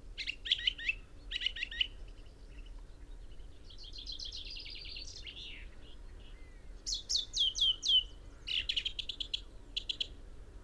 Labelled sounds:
Song Thrush (Turdus philomelos)
- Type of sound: song